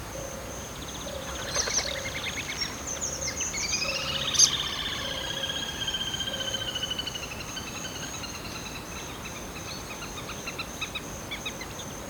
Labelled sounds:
Little Grebe (Tachybaptus ruficollis)
- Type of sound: call
- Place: Mata Nacional das Dunas de Vila Real de Santo António (near Vila Real de Santo António), Vila Real de Santo António, Faro, Portugal
- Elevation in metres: 0
- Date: 2019-06-28 10:32